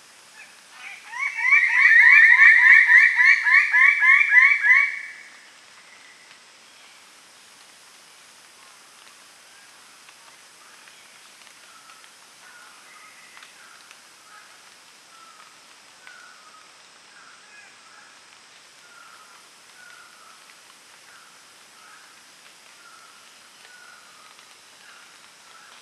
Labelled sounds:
Lesser Bird-of-paradise (Paradisaea minor)
- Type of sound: song